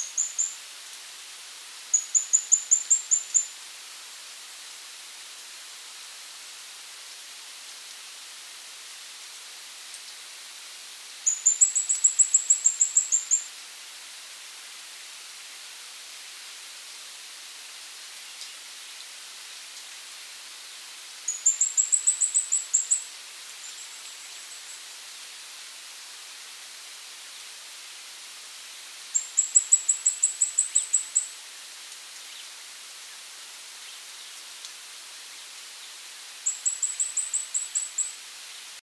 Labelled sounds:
Green-and-black Fruiteater (Pipreola riefferii)
- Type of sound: song